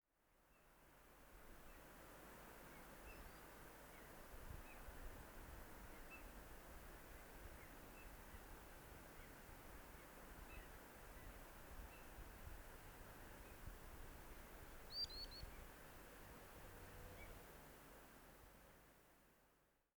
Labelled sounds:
Common Sandpiper (Actitis hypoleucos)
- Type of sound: nocturnal flight call
- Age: adult
- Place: Rùm, Highland Council, Scotland, United Kingdom
- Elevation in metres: 10
- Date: 2021-04-29 01:48